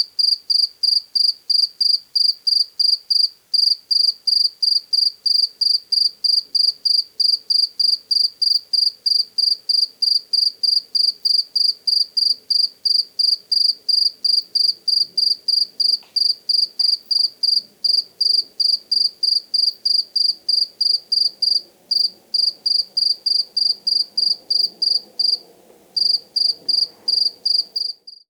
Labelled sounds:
Two-spotted Cricket (Gryllus bimaculatus)
- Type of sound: calling song